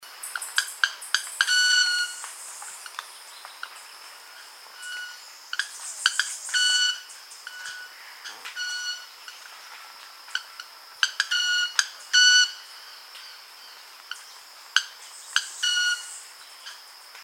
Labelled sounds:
Club-winged Manakin (Machaeropterus deliciosus)
- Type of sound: lekking
- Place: Milpe, Pichincha, Ecuador
- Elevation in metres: 1150
- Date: 2004-10-17 07:50